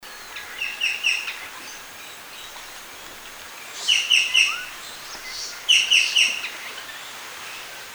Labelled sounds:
Beach Kingfisher (Todiramphus saurophagus)
- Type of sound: song
- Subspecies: saurophagus
- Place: Hambere Village, Kolombangara, New Georgia Group, Western Province, Solomon Islands
- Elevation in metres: 10
- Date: 2015-09-04 17:02